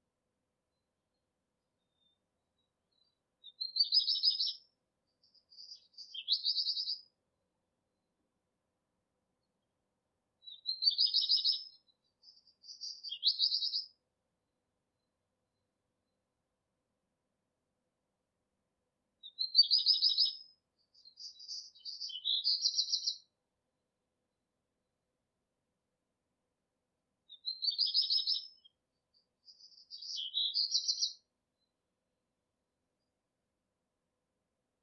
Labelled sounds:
Black Redstart (Phoenicurus ochruros)
- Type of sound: song